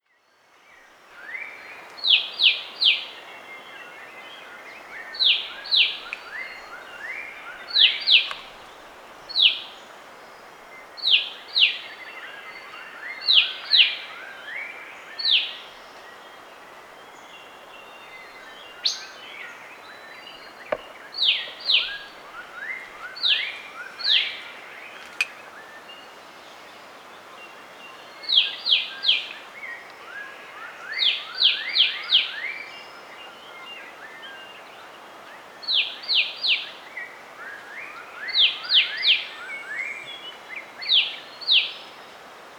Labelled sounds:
Buff-breasted Babbler (Pellorneum tickelli)
- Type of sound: song
- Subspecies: tickelli
- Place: Kuala Kubu Bharu, Hulu Selangor, Selangor, Malaysia
- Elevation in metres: 1100
- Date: 2017-01-19 09:50